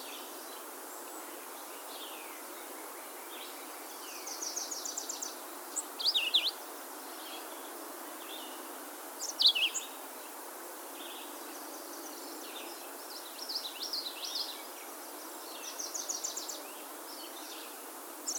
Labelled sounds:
Philadelphia Vireo (Vireo philadelphicus)
- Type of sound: song